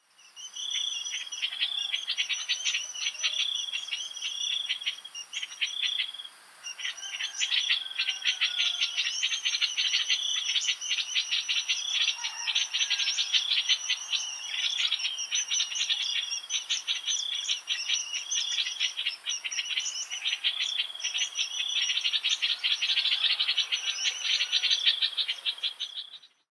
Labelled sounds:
Streak-eared Bulbul (Pycnonotus conradi)
- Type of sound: alarm call
- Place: Ban Na Khouay, Vientiane Prefecture, Laos
- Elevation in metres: 170
- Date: 2022-08-14 08:00
- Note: Alarm call? with begging Scaly-breasted Munia calling throughout?